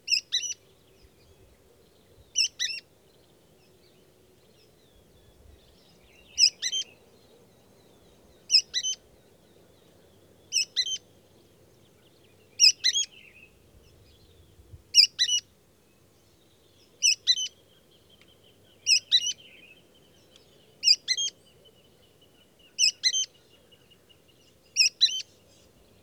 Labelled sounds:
Sooty-fronted Spinetail (Synallaxis frontalis)
- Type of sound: song